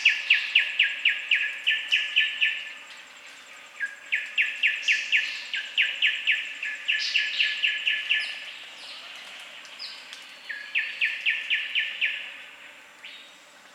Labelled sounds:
Pin-striped Tit-Babbler (Mixornis gularis)